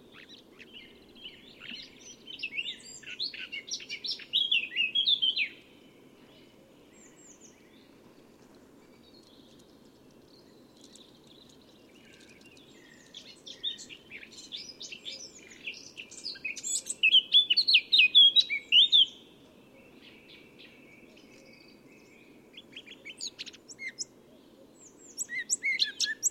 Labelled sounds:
Eurasian Blackcap (Sylvia atricapilla)
- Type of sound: song